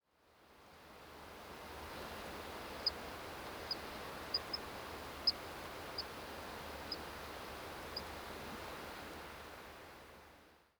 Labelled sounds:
Kentish Plover (Charadrius alexandrinus)
- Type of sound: nocturnal flight call
- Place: Jiuduansha Wetland National Nature Reserve, Shanghai, China
- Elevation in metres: 0
- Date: 2023-09-07 23:38